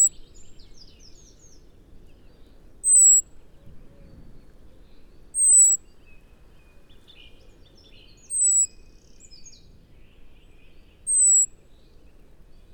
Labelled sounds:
Song Thrush (Turdus philomelos)